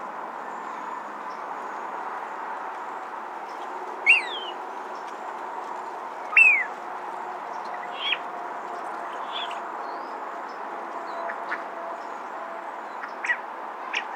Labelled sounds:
Common Starling (Sturnus vulgaris)